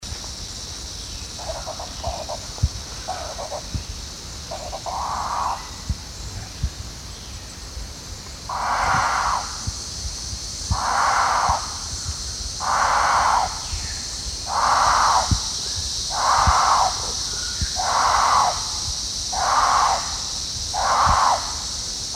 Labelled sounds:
Buff-headed Coucal (Centropus milo)
- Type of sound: call, song
- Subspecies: milo
- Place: Mt Austen, Guadalcanal, Solomon Islands
- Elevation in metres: 360
- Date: 2006-12-10 07:45
- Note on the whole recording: Tape ref. B 486-510